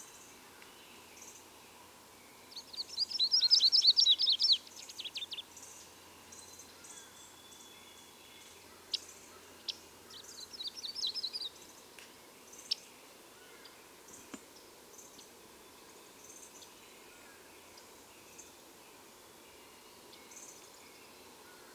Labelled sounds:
Myrtle Warbler (Setophaga coronata)